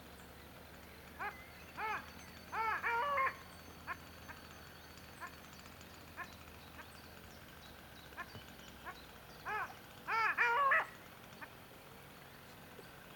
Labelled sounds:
Long-tailed Duck (Clangula hyemalis)
- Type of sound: song
- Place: le Grand canal (near Noville), Aigle, Vaud, Switzerland
- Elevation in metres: 380
- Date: 2020-04-29 15:00
- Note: Song of a male displaying with Tufted Ducks